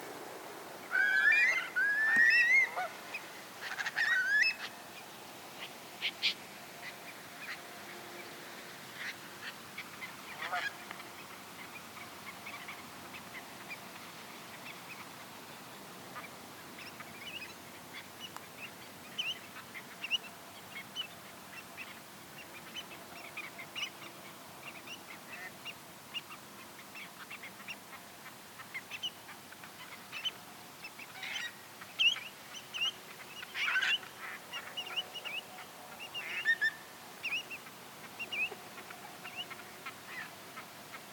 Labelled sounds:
Eurasian Curlew (Numenius arquata)
- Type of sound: call
- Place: De Zoom - Kalmthoutse Heide (near Essen), Antwerpen, Vlaanderen, Belgium
- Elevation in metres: 20
- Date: 2019-08-09 00:00
- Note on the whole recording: Curlews waking up after sleeping on the lake and getting ready to leave